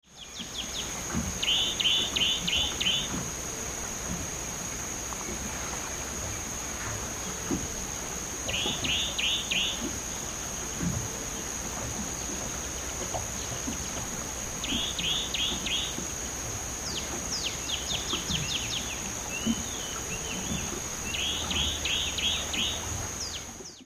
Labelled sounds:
Mangrove Vireo (Vireo pallens)
- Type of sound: song
- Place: Lamanai Outpost Lodge, Belize
- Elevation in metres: 20
- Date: 2011-03-31
- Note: Sparrow begins and ends the cut